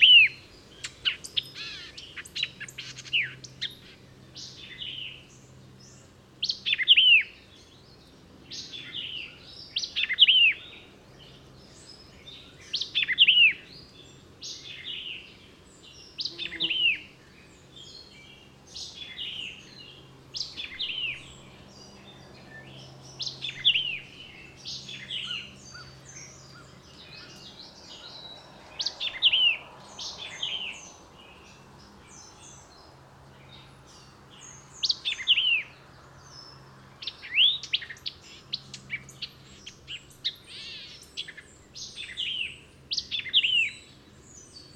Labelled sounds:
White-eyed Vireo (Vireo griseus)
- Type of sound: song